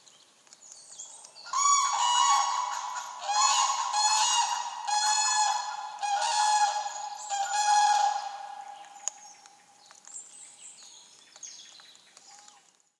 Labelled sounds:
Common Crane (Grus grus)
- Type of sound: duet
- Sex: female, male
- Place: Gmina Urszulin (near Wólka Wytycka), Włodawa County, Lublin Voivodeship, Poland
- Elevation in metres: 170
- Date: 2024-03-22 07:00
- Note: the edge of alder wood